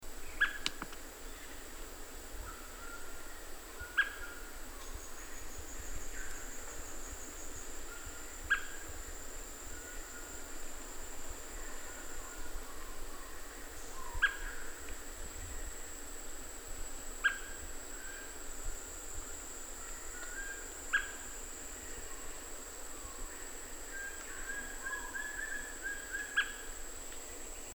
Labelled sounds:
White-tailed Cotinga (Xipholena lamellipennis)
- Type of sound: call
- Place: Rebio do Gurupi, Brazil
- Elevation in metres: 40
- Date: 2017-12-06 06:30